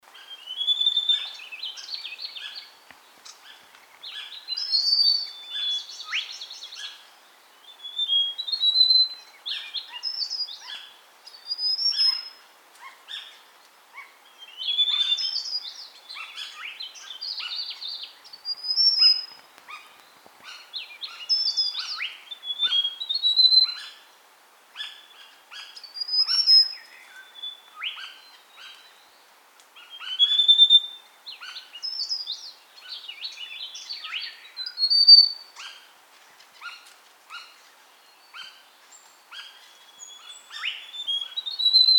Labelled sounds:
Mountain Tailorbird (Phyllergates cucullatus)
- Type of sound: call, song
- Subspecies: stentor
- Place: Wolo, Kolaka Regency, South East Sulawesi, Indonesia
- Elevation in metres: 1900
- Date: 2018-09-20 06:14